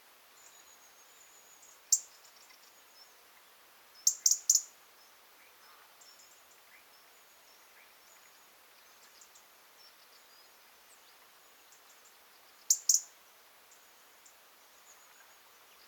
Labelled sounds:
European Robin (Erithacus rubecula)
- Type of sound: call